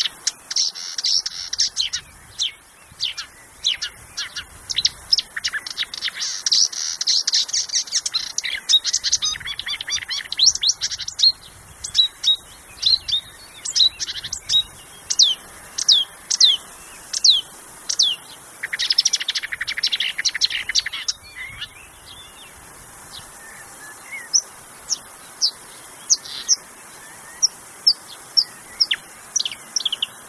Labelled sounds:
Marsh Warbler (Acrocephalus palustris)
- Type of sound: song